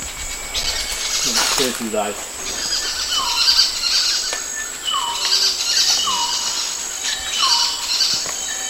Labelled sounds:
Moluccan Monarch (Symposiachrus bimaculatus)
- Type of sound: call, flight call
- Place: Weda, Central Halmahera, North Maluku, Indonesia
- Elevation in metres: 200
- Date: 2013-09-16 10:30
- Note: Three birds chasing each other around a vine tangle